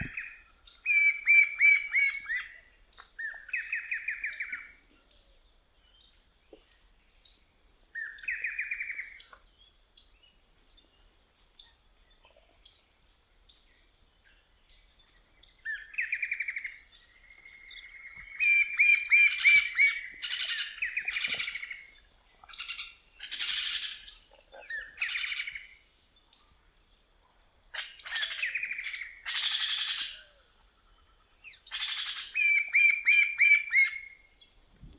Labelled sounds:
Cream-colored Woodpecker (Celeus flavus)
- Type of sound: call, song
- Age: adult
- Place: Palestina, Baures, Itenez, Beni Department, Bolivia
- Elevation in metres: 170
- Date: 2020-11-03 06:24
- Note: The calls at the end of this record are probably all of Yellow-tufted Woodpecker